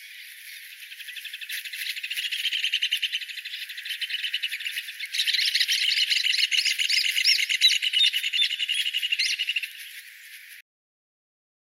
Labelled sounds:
Rufous Hornero (Furnarius rufus)
- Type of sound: duet, song
- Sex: female, male
- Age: adult
- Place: Miramar, San Justo Department, Córdoba Province, Argentina
- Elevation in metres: 80
- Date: 2023-08-04 09:00